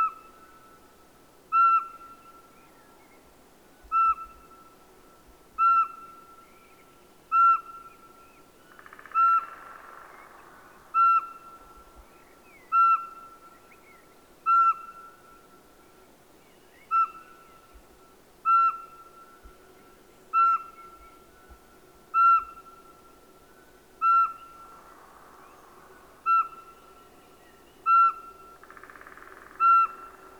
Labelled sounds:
Eurasian Pygmy Owl (Glaucidium passerinum)
- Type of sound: song